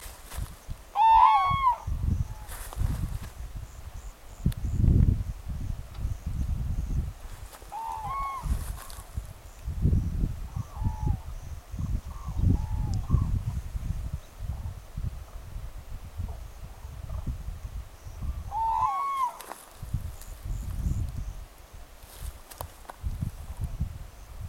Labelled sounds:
Common Crane (Grus grus)
- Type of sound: call
- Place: Nava Talaw/Kharaghoda Tank. Surendranagar, Gujarat, India
- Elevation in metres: 10
- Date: 2019-02-05 18:49